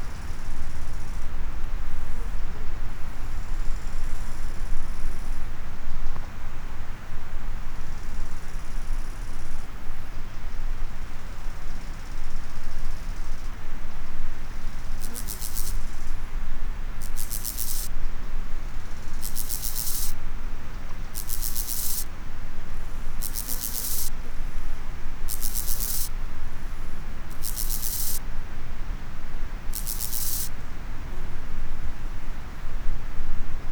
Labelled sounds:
Chorthippus dorsatus
- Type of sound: calling song